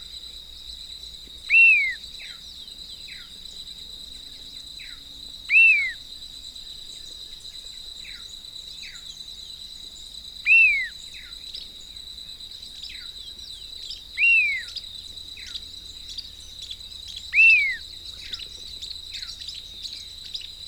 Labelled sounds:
Large Elaenia (Elaenia spectabilis)
- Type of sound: call